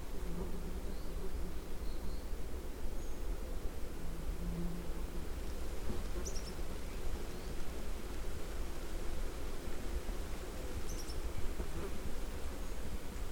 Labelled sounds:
Bay-ringed Tyrannulet (Phylloscartes sylviolus)
- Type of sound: song